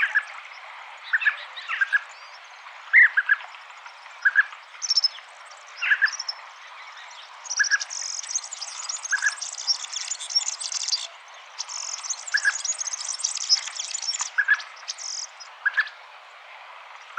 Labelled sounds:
European Bee-eater (Merops apiaster)